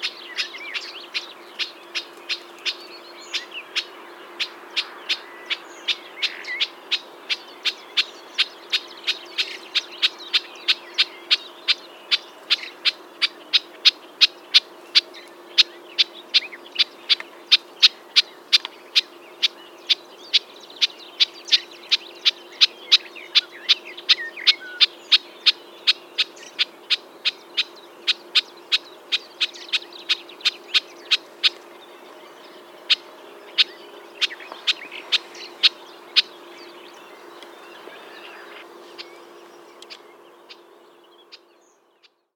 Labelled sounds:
Garden Warbler (Sylvia borin)